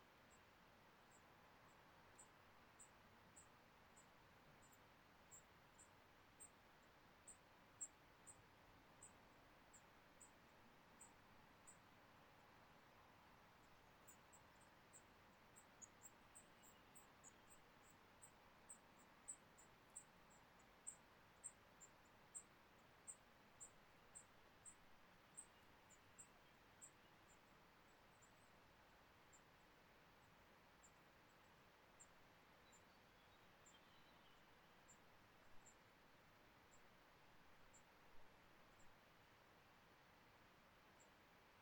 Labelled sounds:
Spotted Flycatcher (Muscicapa striata)